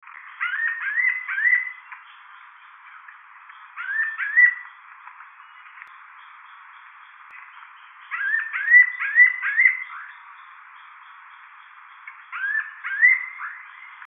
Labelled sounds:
Pale-vented Thrush (Turdus obsoletus)
- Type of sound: call
- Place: Cerro Chucanti, Darien Province, Panama
- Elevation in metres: 1200
- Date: 2005-06-16